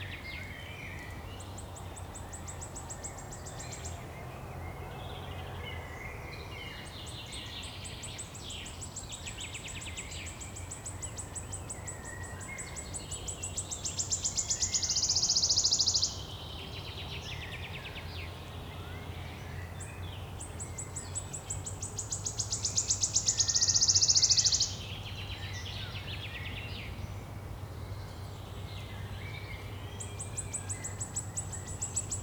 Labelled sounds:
Wood Warbler (Phylloscopus sibilatrix)
- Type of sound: song